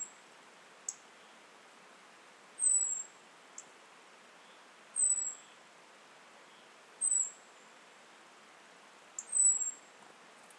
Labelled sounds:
European Robin (Erithacus rubecula)
- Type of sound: alarm call